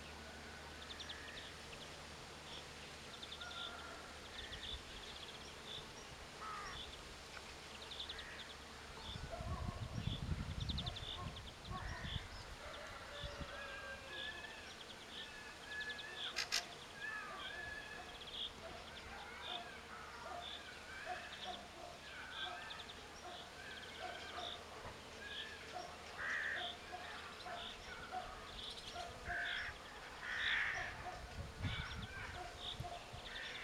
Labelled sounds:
Fieldfare (Turdus pilaris)
- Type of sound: song